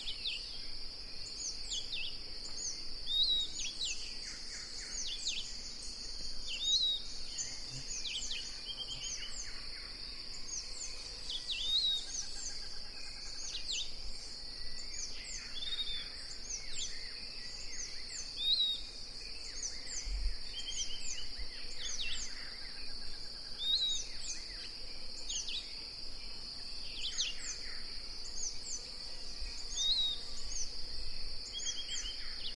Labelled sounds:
Piratic Flycatcher (Legatus leucophaius)
- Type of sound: song